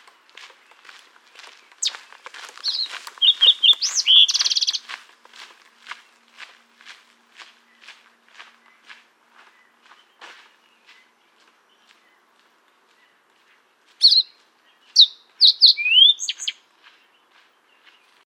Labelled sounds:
Sooty Fox Sparrow (Passerella unalaschcensis)